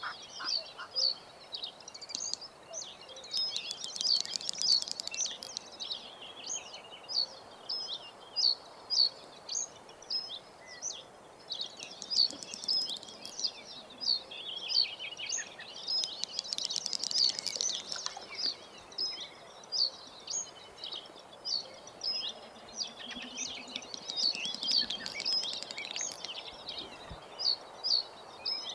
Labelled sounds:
Great Snipe (Gallinago media)
- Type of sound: lekking display mail